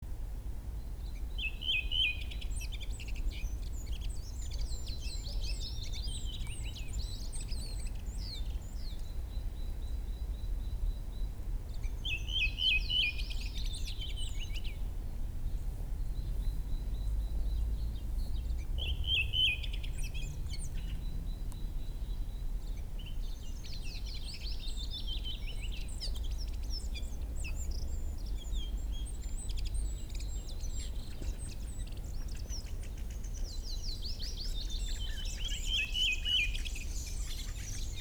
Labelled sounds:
Redwing (Turdus iliacus)
- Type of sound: song
- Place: Noyabrsk, Gorod Noyabr'sk, Yamalo-Nenetskiy, Russian Federation
- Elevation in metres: 100
- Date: 2018-06-03 11:30